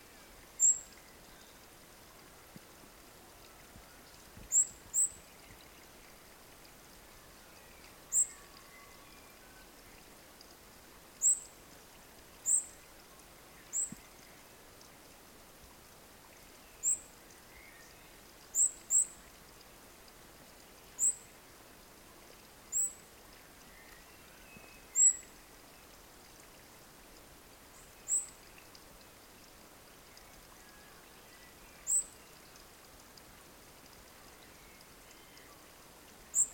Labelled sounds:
Goldcrest (Regulus regulus)
- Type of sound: call